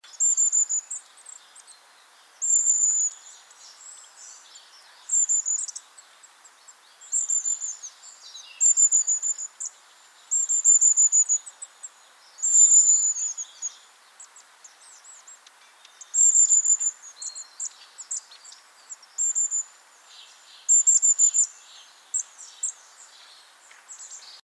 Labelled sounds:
Long-tailed Tit (Aegithalos caudatus)
- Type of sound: call, flight call, song
- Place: D, NW, LEV, Opladen. Imbacher Weg, Garten und Gartenbrachen, Germany
- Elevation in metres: 80
- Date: 2020-01-31 12:03
- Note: A few birds foraging in tree. Song and flight-calls